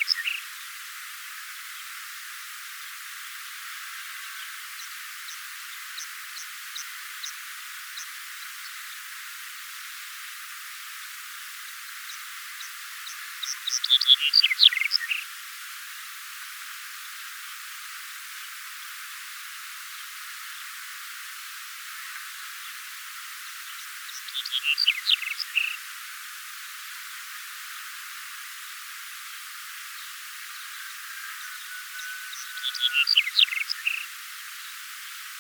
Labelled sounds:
Black-headed Bunting (Emberiza melanocephala)
- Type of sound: song